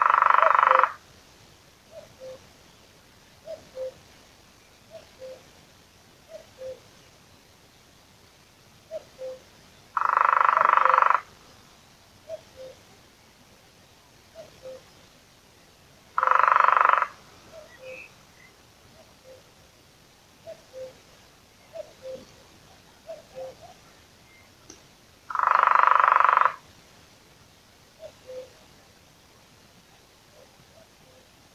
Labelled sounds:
Lesser Spotted Woodpecker (Dryobates minor)
- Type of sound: drumming